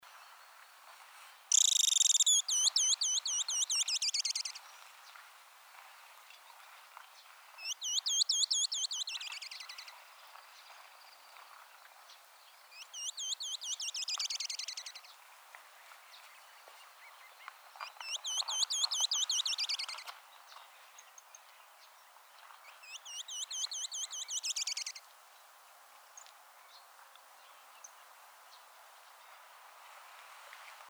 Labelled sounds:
Maquis Canastero (Asthenes heterura)
- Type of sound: song
- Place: Pongo, Cochabamba Department, Bolivia
- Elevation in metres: 3900
- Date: 2009-09-23 10:30